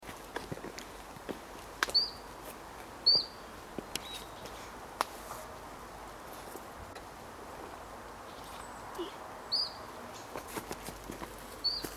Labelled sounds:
Common Chiffchaff (Phylloscopus collybita)
- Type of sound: call
- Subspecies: brevirostris
- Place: Kemer, Antalya, Turkey
- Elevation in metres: 100
- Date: 2019-03-05 14:00